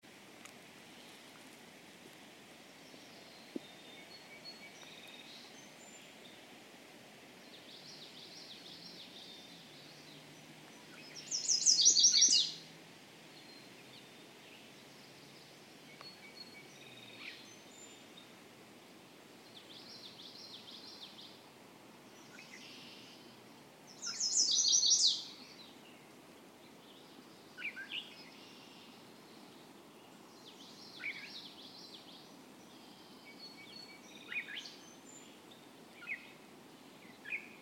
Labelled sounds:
Chestnut-sided Warbler (Setophaga pensylvanica)
- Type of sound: song
- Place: Richford, Tioga County, New York, United States
- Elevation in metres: 550
- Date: 2020-05-30 08:30